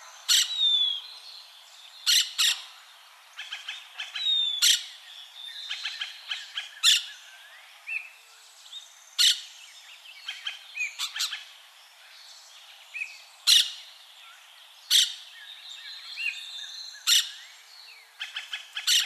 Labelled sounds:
Grey-cheeked Parakeet (Brotogeris pyrrhoptera)
- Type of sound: call